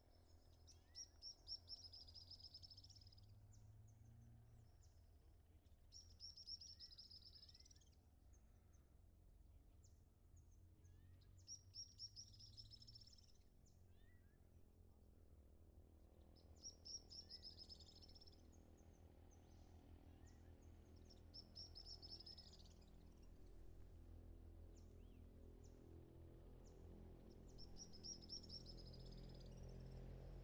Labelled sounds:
Stripe-crowned Spinetail (Cranioleuca pyrrhophia)
- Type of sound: song